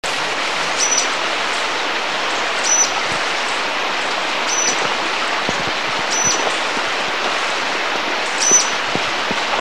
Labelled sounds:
Rufous-breasted Flycatcher (Leptopogon rufipectus)
- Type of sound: call?
- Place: Colombia Mocoa-Pasto road, Putumayo, Colombia
- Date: 1997-10-13 00:00